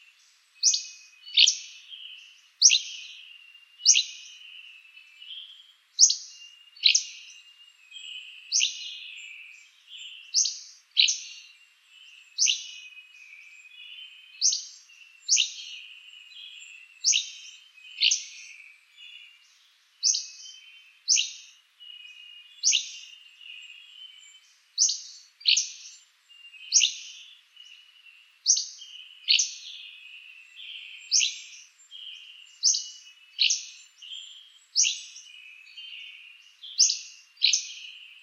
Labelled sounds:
Hammond's Flycatcher (Empidonax hammondii)
- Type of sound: dawn song